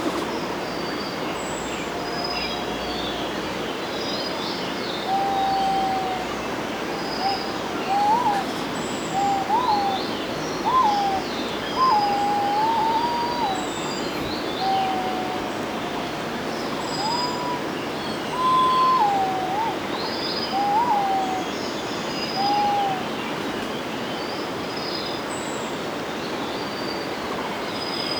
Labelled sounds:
White-bellied Green Pigeon (Treron sieboldii)
- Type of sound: song